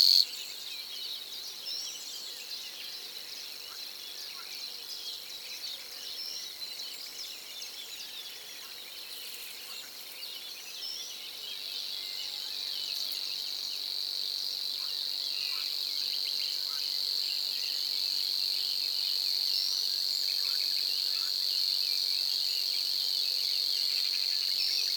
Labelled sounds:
Savi's Warbler (Locustella luscinioides)